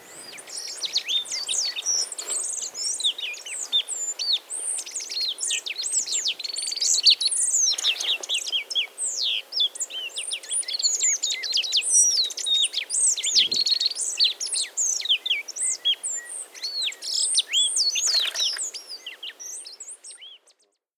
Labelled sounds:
Pale-naped Brushfinch (Atlapetes pallidinucha)
- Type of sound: song
- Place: Paramo de Sumapaz, Colombia
- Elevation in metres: 3800
- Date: 2019-03-08 12:30